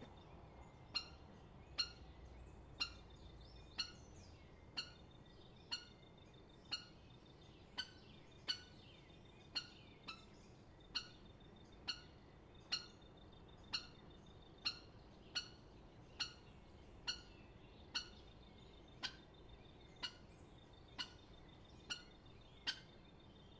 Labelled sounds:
Slaty-breasted Wood Rail (Aramides saracura)
- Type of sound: call